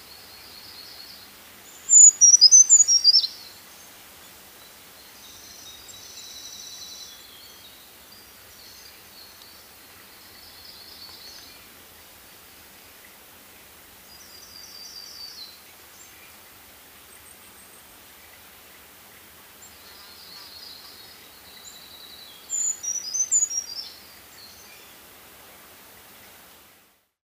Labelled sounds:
Brown Creeper (Certhia americana)
- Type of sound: song